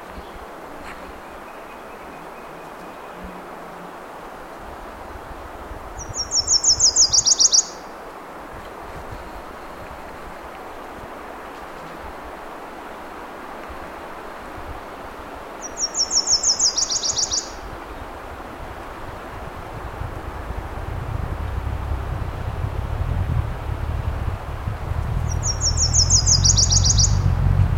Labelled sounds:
Nashville Warbler (Leiothlypis ruficapilla)
- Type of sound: song